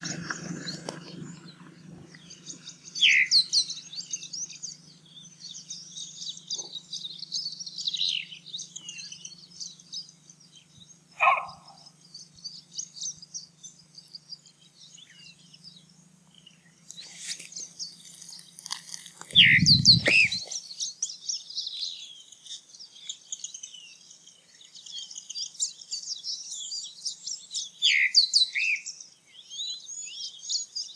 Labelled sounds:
Groundscraper Thrush (Turdus litsitsirupa)
- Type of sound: call
- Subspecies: litsitsirupa
- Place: Mabusa, Nkangala, Mpumalanga, South Africa
- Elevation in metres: 1300
- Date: 2014-10-19 08:00
- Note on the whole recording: Chacma Baboon barking in the background